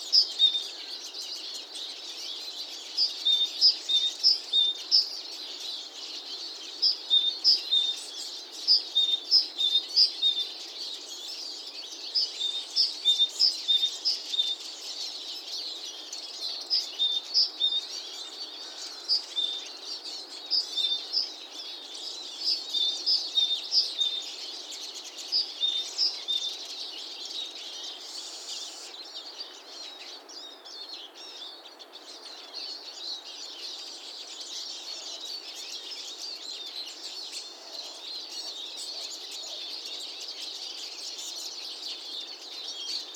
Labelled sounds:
Eurasian Siskin (Spinus spinus)